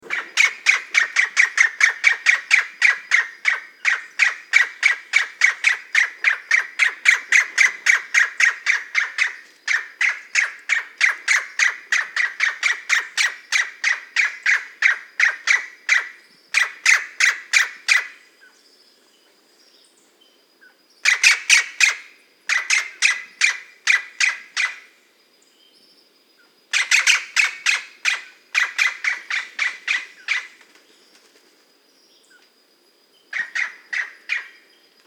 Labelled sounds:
Russet-backed Oropendola (Psarocolius angustifrons)
- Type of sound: call
- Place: Afluente, San Martin, Peru
- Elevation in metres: 1400
- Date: 2010-01-02 08:10